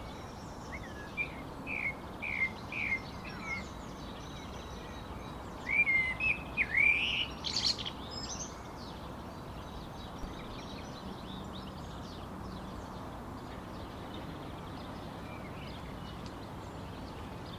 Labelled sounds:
Common Blackbird (Turdus merula)
- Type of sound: song